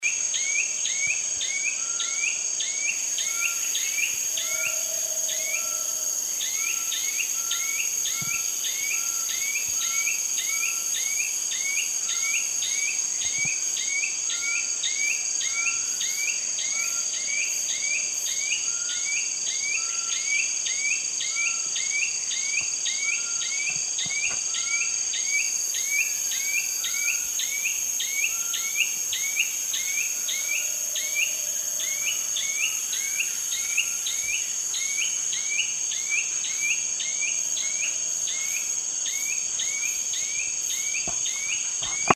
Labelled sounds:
Olive-green Camaroptera (Camaroptera chloronota)
- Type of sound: song
- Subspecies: toroensis
- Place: Kakamega National Park, Kakamega, Kenya
- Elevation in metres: 1600
- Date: 2017-12-04 17:00